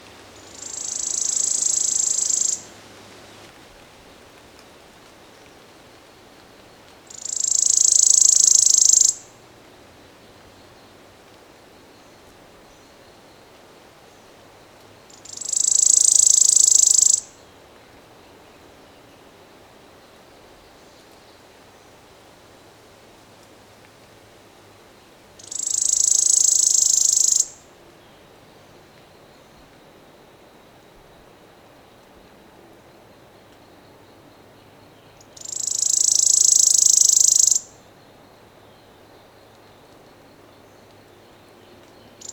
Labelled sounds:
Worm-eating Warbler (Helmitheros vermivorum)
- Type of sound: song
- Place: Belleplain State Forest, United States
- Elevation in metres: 12
- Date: 2012-06-01
- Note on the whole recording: in Mountain Laurel bush, preening and singing